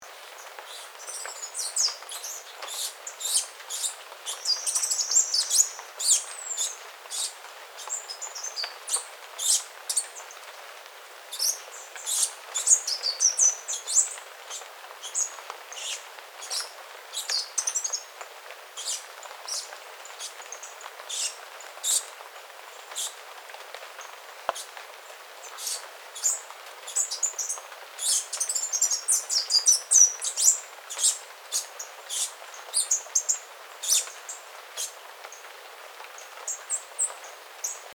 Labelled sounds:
Three-striped Warbler (Basileuterus tristriatus)
- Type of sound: call, song
- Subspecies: daedalus
- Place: Reserva Natural Cerro El Ingles, Valle del Cauca, Colombia
- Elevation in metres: 1900
- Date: 2008-07-30 10:00